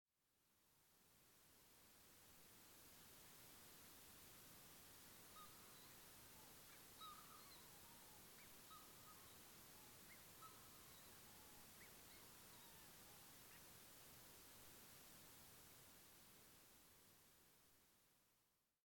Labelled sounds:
Manx Shearwater (Puffinus puffinus)
- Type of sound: nocturnal flight call
- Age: adult
- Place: Rùm, Highland Council, Scotland, United Kingdom
- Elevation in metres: 10
- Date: 2023-08-28 04:15